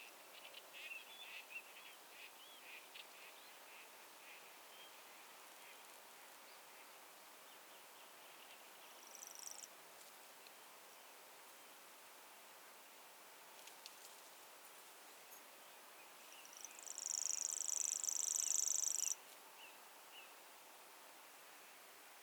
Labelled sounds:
Common Grasshopper Warbler (Locustella naevia)
- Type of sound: song